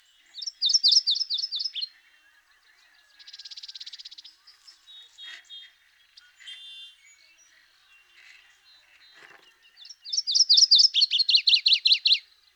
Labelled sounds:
Black-polled Yellowthroat (Geothlypis speciosa)
- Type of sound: song
- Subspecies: limnatis
- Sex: male
- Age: adult
- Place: Erongarícuaro, Michoacán, Mexico
- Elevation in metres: 2000
- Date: 2020-07-11 09:00